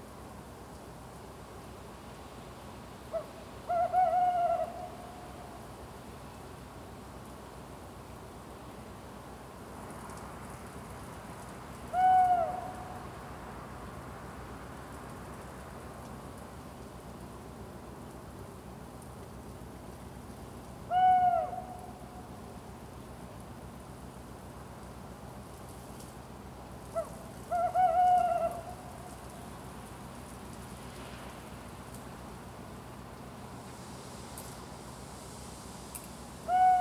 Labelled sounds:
Tawny Owl (Strix aluco)
- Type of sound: call